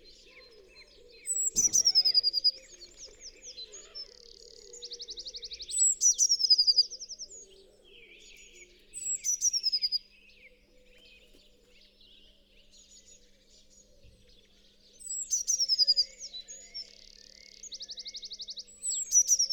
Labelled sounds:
Eurasian Blue Tit (Cyanistes caeruleus)
- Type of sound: song